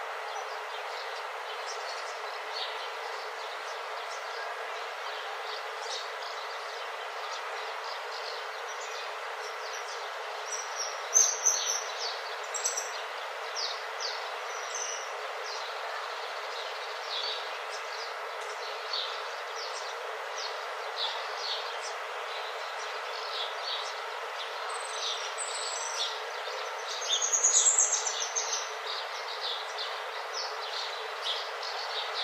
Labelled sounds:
Little Swift (Apus affinis)
- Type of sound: flight call